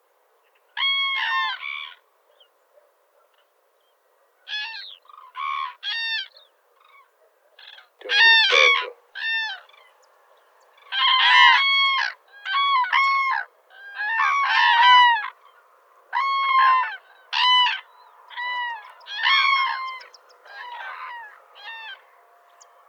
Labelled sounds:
Common Crane (Grus grus)